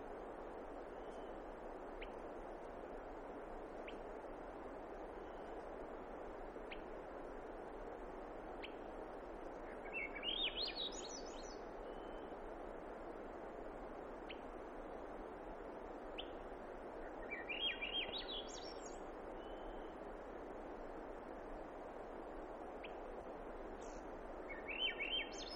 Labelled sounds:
Swainson's Thrush (Catharus ustulatus)
- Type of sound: song